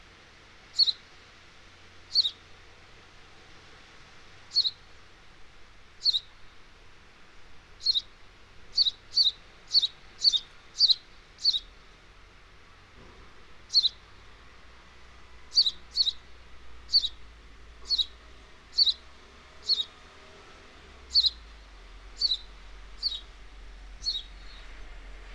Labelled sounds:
House Sparrow (Passer domesticus)
- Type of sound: call, song
- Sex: male
- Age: adult
- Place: Fécamp, Seine-Maritime, Normandie, France
- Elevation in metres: 20
- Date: 2020-06-07 06:54
- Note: Tascam DR05 - Dodotronic AOM5024L parabole. And the ocean in background